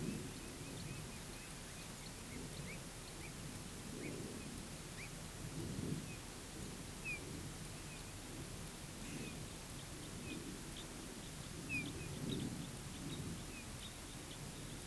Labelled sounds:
Eurasian Bullfinch (Pyrrhula pyrrhula)
- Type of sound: rising calls, song
- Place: Chapelle-des-Bois, Doubs, Bourgogne-Franche-Comté, France
- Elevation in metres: 1200
- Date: 2020-12-30 08:00